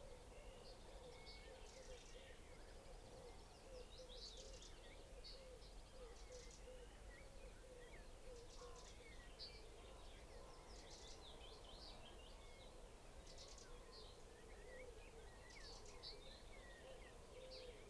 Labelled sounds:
Willow Warbler (Phylloscopus trochilus)
- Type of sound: song